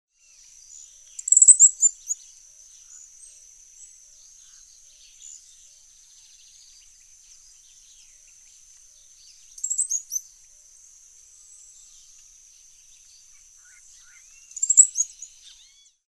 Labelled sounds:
Scaled Piculet (Picumnus squamulatus)
- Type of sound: call
- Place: Valle de la Pascua area, Guarico, Venezuela
- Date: 2003-08-09 06:00
- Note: ID certainty 100%. (Archiv. tape 177 side B track 8 seq. A)